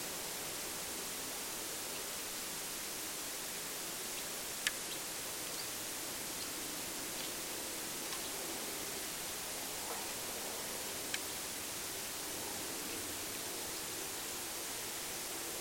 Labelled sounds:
Hazel Grouse (Tetrastes bonasia)
- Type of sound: call